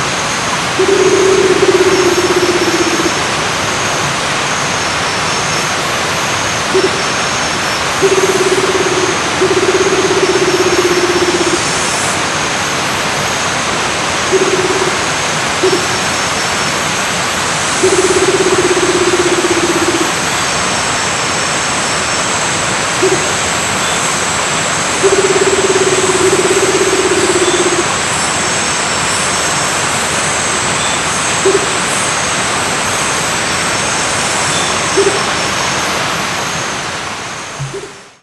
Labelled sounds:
Rufous Motmot (Baryphthengus martii)